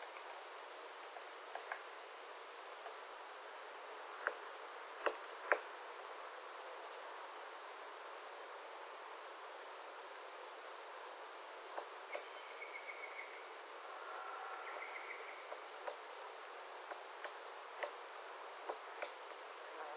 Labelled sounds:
Black Woodpecker (Dryocopus martius)
- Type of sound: call